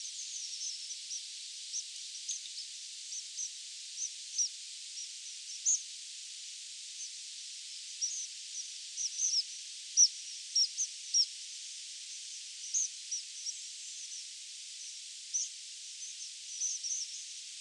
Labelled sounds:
Tree Pipit (Anthus trivialis)
- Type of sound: call
- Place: Falsterbo bird observatory and ringing station, Sweden
- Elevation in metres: 8
- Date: 2010-08-18 06:43
- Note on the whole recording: Poor recording (due to wind and the ‘shivering’ of leaves on the nearby trees). A day with good wind and rather misty was perfect condition for day migration of pipits - thousands of tree pipit migrated